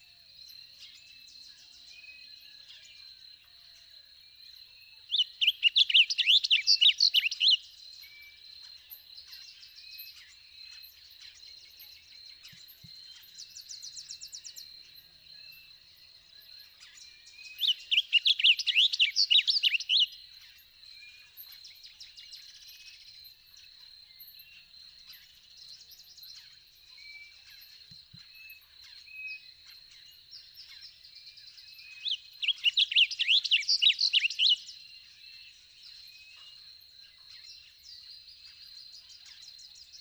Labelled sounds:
Blue Grosbeak (Passerina caerulea)